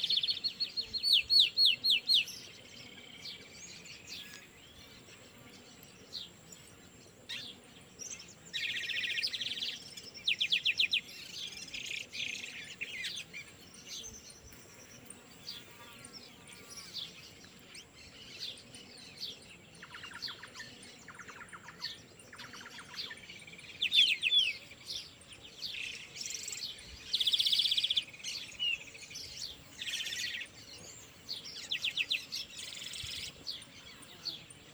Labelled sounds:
Unicolored Blackbird (Agelasticus cyanopus)